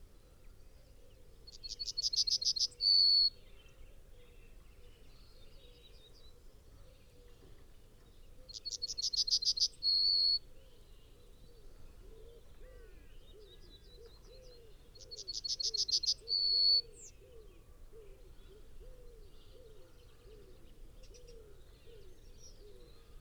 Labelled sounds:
Yellowhammer (Emberiza citrinella)
- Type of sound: song